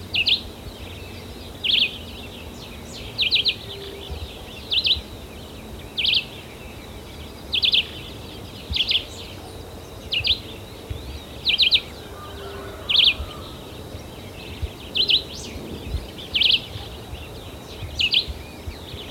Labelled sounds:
Chivi Vireo (Vireo chivi)
- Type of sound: song